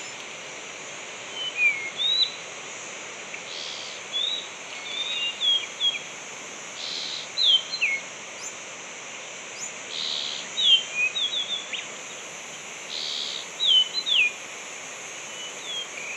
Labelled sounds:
Brown Scrub Robin (Cercotrichas signata)
- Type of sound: song